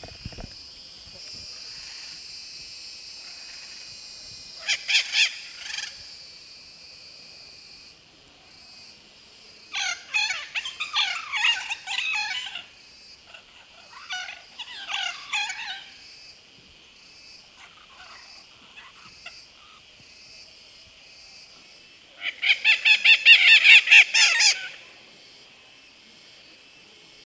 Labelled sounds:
Blue-winged Macaw (Primolius maracana)